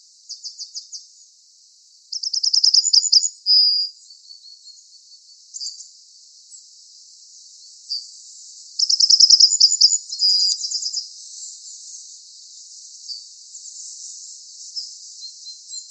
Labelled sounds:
Yellowhammer (Emberiza citrinella)